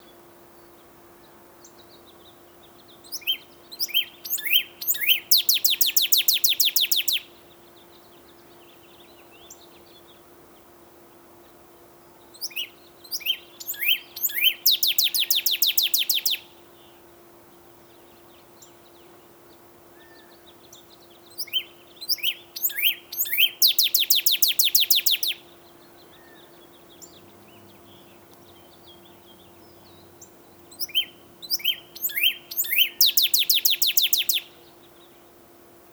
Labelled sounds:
Northern Cardinal (Cardinalis cardinalis)
- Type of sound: song
- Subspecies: superbus
- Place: Finisterra, Pima County, Arizona, United States
- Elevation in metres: 950
- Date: 2023-03-15 08:43